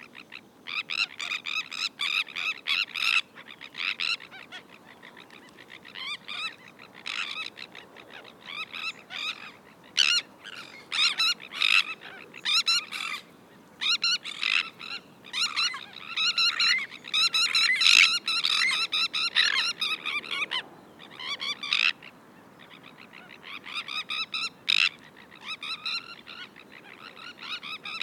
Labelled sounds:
Sandwich Tern (Thalasseus sandvicensis)